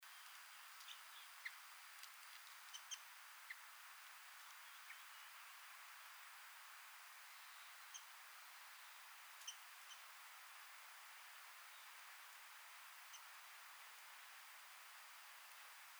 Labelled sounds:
Red Crossbill (Loxia curvirostra)
- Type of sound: alarm call, flight call, interaction calls
- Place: Barfoot Park, Chiricahua Mountains, Cochise County, Arizona, United States
- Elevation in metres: 2500
- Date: 2012-08-26 09:20
- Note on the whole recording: six birds with large, heavy black bills, large body size, males fairly orangy; fierce interactions between a couple of birds after 0:19; mostly perched, including flight-type calls, but brief flight calls also in short flights; Ida Peak Trail; the first flight call and many in the second half are fine for Type 6, but a couple of really bad ones after 0:02 look like something else, perhaps Type 5??, which would be unusual here; strong wind partly filtered